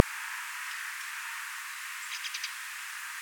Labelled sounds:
Ring Ouzel (Turdus torquatus)
- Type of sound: flight call
- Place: Maarn, Utrechtse Heuvelrug, Utrecht, Netherlands
- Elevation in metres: 10
- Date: 2018-09-29 06:30